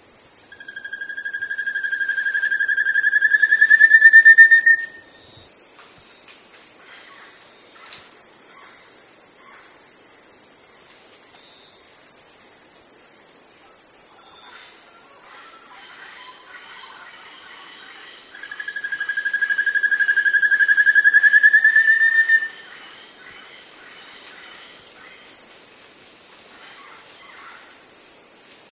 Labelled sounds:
Black-headed Antthrush (Formicarius nigricapillus)
- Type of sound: song